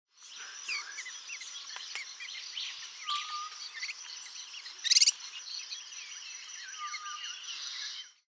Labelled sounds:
South Pare White-eye (Zosterops winifredae)
- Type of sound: call
- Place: South Pare mountains, Kilimanjaro, Tanzania
- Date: 2019-10-31 16:00